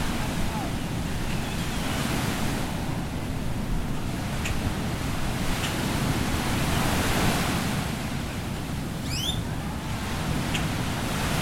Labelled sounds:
Great-tailed Grackle (Quiscalus mexicanus)
- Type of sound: song